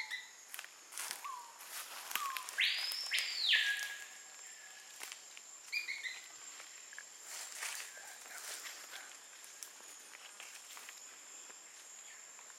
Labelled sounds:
Boat-billed Tody-Tyrant (Hemitriccus josephinae)
- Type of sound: call